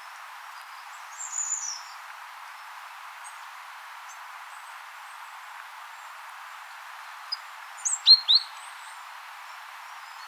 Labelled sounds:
Great Tit (Parus major)
- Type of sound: call